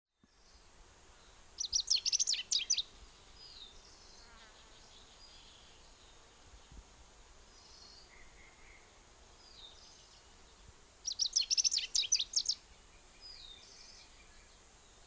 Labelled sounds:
Rufous-crowned Sparrow (Aimophila ruficeps)
- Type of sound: song
- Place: Patagonia, Santa Cruz County, Arizona, United States
- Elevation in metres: 1200
- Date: 2015-07-15 10:30
- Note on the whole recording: Singing from the top of a taller mesquite at ecotone between riparian forest and thorny, rocky slope. Some ciccadas in the background